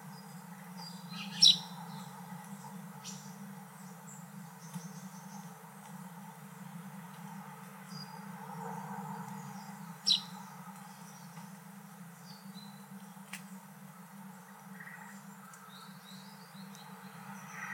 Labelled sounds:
House Sparrow (Passer domesticus)
- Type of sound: call